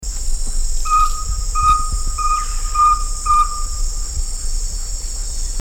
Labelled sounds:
Rusty-belted Tapaculo (Liosceles thoracicus)
- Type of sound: song
- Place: Shiripuno Amazon Lodge, Huaorani reserve, border of Orellana and Pastaza, Ecuador
- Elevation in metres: 350
- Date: 2005-05-19 10:00